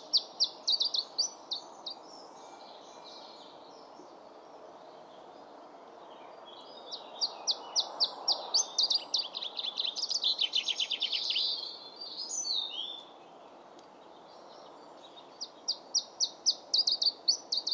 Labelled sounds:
Iberian Chiffchaff (Phylloscopus ibericus)
- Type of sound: song